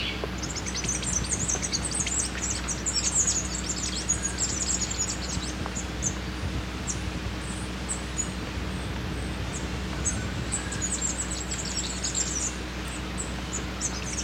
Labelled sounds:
Blue-capped Tanager (Sporathraupis cyanocephala)
- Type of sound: song